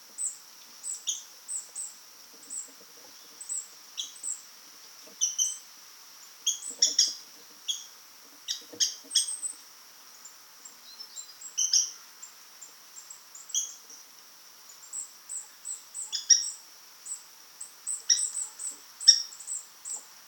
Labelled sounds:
Water Rail (Rallus aquaticus)